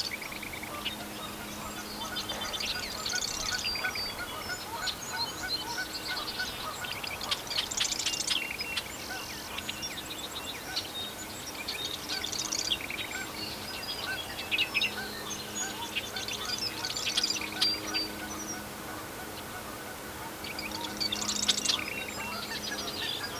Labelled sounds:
Marsh Wren (Cistothorus palustris)
- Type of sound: song